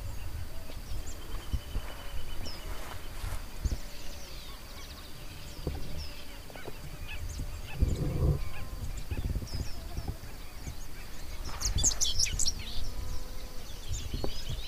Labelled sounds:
Correndera Pipit (Anthus correndera)